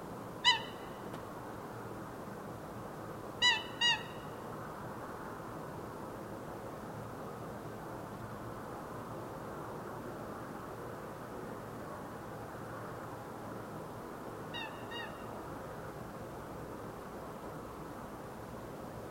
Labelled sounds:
Eurasian Coot (Fulica atra)